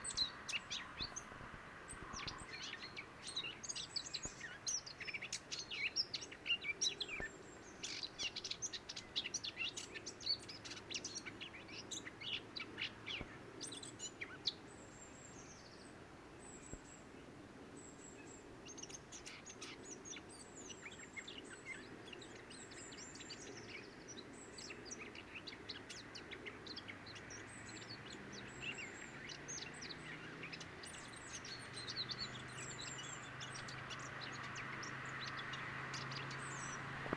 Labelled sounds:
Eurasian Blackcap (Sylvia atricapilla)
- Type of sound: subsong
- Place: Tailly, Côte-d'Or, Bourgogne-Franche-Comté, France
- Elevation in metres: 200
- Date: 2021-02-06 10:30